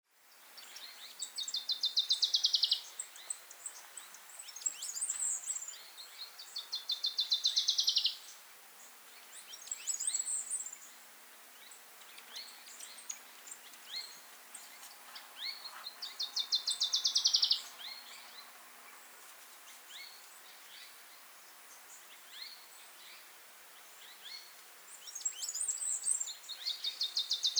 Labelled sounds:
Black-crested Warbler (Myiothlypis nigrocristata)
- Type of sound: song
- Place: Reserva Rio Blanco, Aguas de Manizales, Manizales, Colombia
- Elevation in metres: 2200
- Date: 2017-02-03 09:29